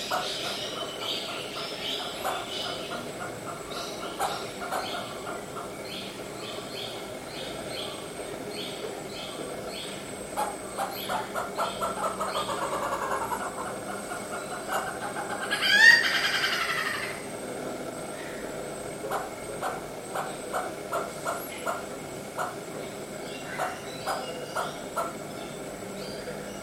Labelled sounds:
Malabar Grey Hornbill (Ocyceros griseus)
- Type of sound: call